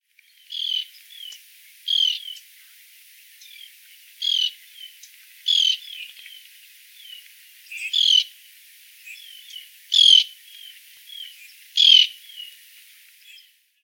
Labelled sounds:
Common Tern (Sterna hirundo)
- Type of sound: call
- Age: juvenile
- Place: Vorarlberger Rheindelta, Austria
- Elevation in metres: 400
- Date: 2015-09-20 15:30
- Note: breeding population